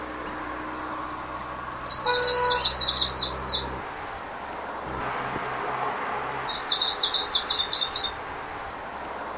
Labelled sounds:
Greenish Warbler (Phylloscopus trochiloides)
- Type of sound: song
- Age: adult
- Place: Wolong National Park, Sichuan, China
- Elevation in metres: 1900
- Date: 2016-06-07 11:00